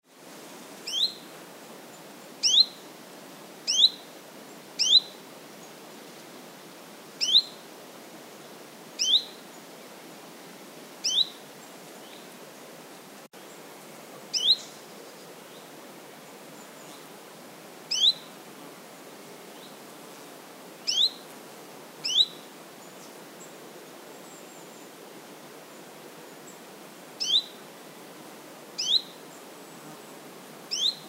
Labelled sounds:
Common Chiffchaff (Phylloscopus collybita)
- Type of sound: call
- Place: Klein Meijendel, Meijendel, Wassenaar, ZH, Netherlands
- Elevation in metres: 4
- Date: 2011-07-28 07:10